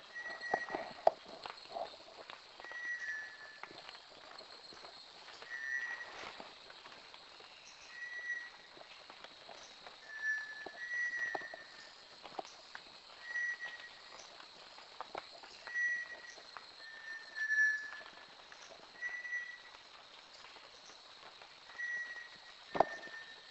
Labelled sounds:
Cinereous Tinamou (Crypturellus cinereus)
- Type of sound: song